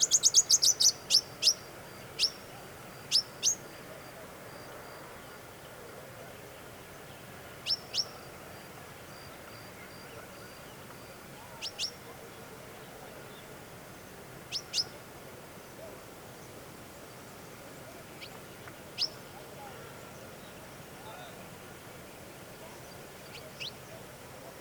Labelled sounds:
Pin-tailed Whydah (Vidua macroura)